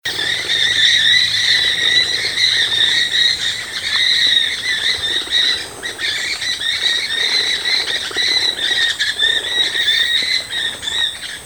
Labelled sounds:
Blue-fronted Parrotlet (Touit dilectissimus)
- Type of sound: flight call, song
- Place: Altos del Torreón, Altos de Cerro Azul, Panama
- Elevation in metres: 800
- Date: 2013-07-16 17:00
- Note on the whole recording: A flock of about 15 birds which had gathered together in thick mist before going off to roost. In low trees, flying excitedly from branch to branch and calling incessantly. The wing beats are audible, sounding at times more like rapid woodpecking. This is continued in XC144008 . Also sounds of dripping water